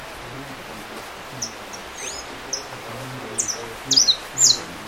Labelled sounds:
Saffron Finch (Sicalis flaveola)
- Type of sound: song
- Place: Refugio de Vida Silvestre, Laquipampa, Peru
- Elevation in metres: 950
- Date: 2014-05-13 10:00
- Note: Two birds near a flowing river